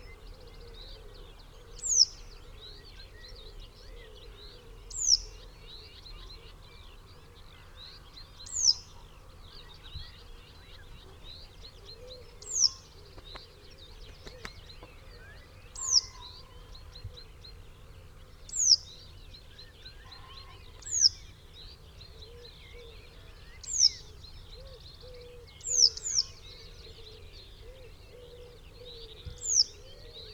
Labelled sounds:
Western Yellow Wagtail (Motacilla flava)
- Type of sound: call